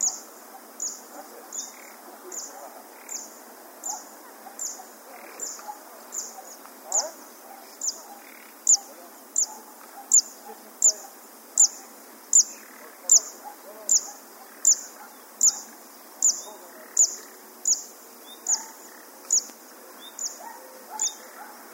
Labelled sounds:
Zitting Cisticola (Cisticola juncidis)
- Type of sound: song